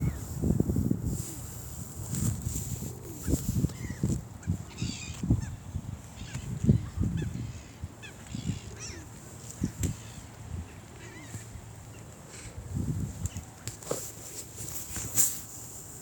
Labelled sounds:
Black-headed Gull (Chroicocephalus ridibundus)
- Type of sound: alarm call, call, flight call
- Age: adult
- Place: Amelung (near Chorzów), Chorzów, Województwo Śląskie, Poland
- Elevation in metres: 280
- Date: 2024-01-30 12:14
- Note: City pond